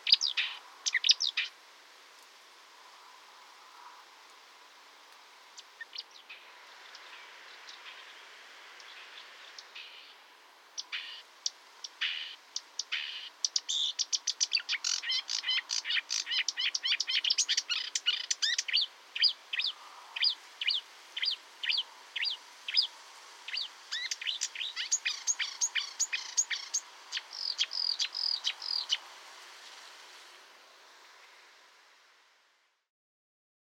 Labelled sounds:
Marsh Warbler (Acrocephalus palustris)
- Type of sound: imitation